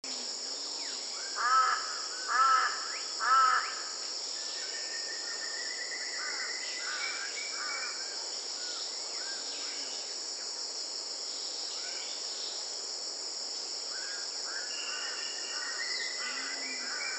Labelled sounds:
Large-billed Crow (Corvus macrorhynchos)
- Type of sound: call
- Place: Tioman Island, south of Juara Village, Malaysia
- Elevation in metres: 30
- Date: 2013-09-28 08:40
- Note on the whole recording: [Southern Jungle Crows on Pulau Tioman seemed to have a slightly narrower and longer bill than mainland birds]